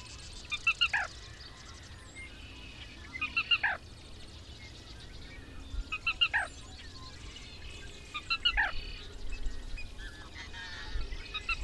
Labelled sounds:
Black Rail (Laterallus jamaicensis)
- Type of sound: song